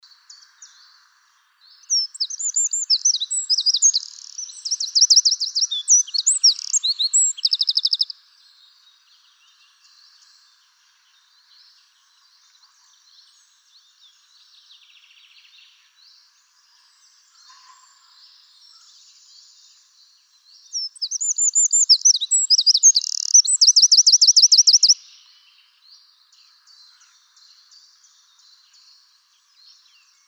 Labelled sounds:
Dunnock (Prunella modularis)
- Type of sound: song
- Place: Meadow Nannhofen, Oberbayern, Bayern, Germany
- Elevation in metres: 550
- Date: 2018-04-22 06:30